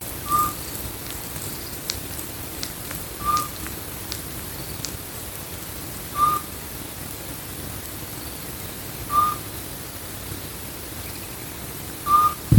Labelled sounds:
Eurasian Scops Owl (Otus scops)
- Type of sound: song
- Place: Ljubač, Općina Ražanac, Zadarska županija, Croatia
- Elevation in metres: 200
- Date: 2021-05-13 00:30